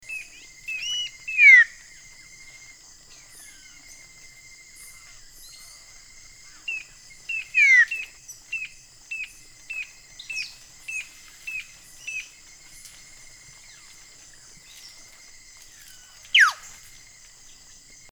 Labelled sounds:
Azure-naped Jay (Cyanocorax heilprini)
- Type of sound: call
- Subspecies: heilprini
- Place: Mitu, Vaupes, Colombia
- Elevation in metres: 190
- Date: 2011-06-08 10:30
- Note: calls from two of a flock of six, along the edge of a clearing in terra firme forest